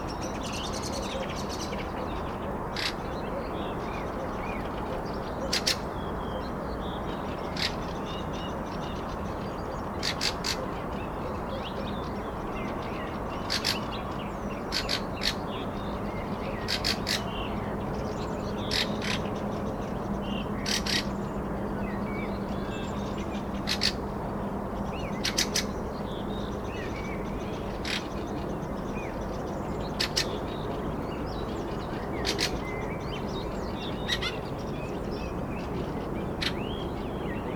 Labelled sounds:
Fieldfare (Turdus pilaris)